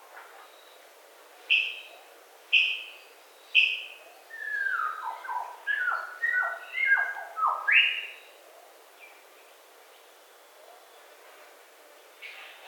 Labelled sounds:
Albert's Lyrebird (Menura alberti)
- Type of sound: song